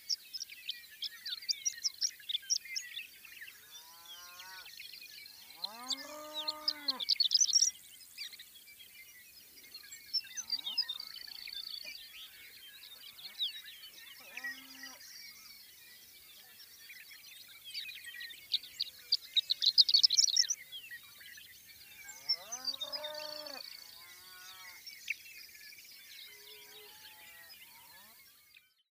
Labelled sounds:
Horned Lark (Eremophila alpestris)
- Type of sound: song